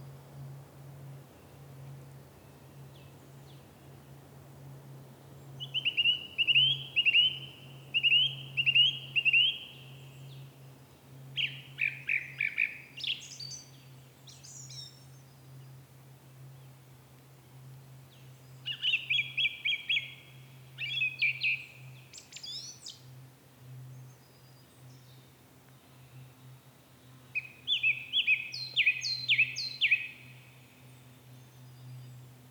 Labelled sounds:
Song Thrush (Turdus philomelos)
- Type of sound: song